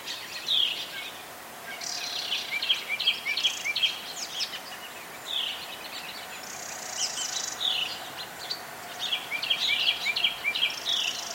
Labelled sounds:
Carolina Wren (Thryothorus ludovicianus)